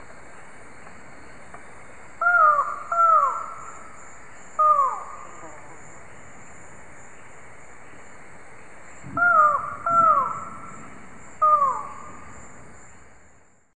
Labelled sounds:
Buckley's Forest Falcon (Micrastur buckleyi)
- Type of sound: call